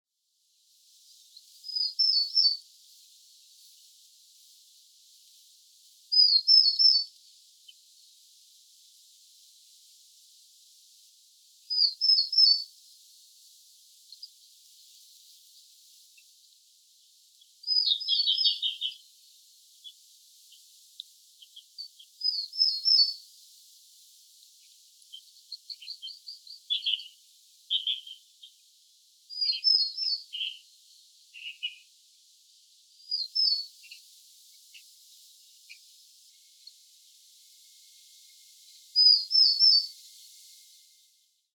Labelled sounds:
Vinous-throated Parrotbill (Sinosuthora webbiana)
- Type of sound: song
- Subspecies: webbiana
- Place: Jiuke Lvzhou Park, Shanghai, China
- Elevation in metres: 0
- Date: 2021-03-26 13:00